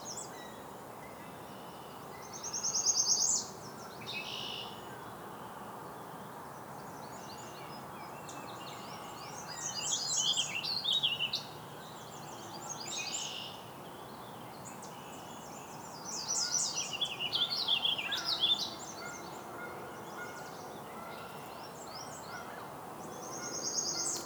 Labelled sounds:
American Redstart (Setophaga ruticilla)
- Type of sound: song